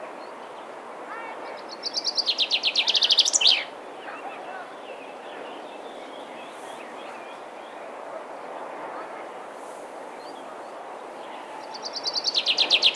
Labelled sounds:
Common Chaffinch (Fringilla coelebs)
- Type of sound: song